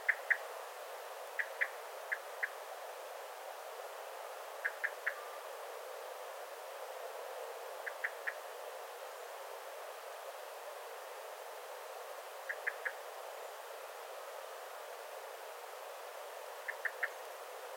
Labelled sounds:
Common Blackbird (Turdus merula)